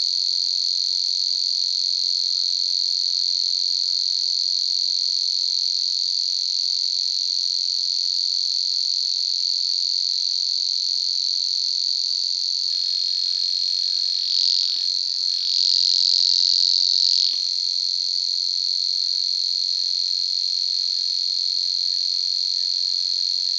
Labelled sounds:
Savi's Warbler (Locustella luscinioides)